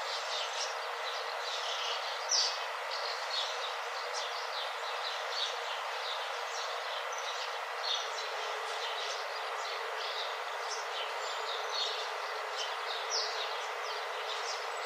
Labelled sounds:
Little Swift (Apus affinis)
- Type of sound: flight call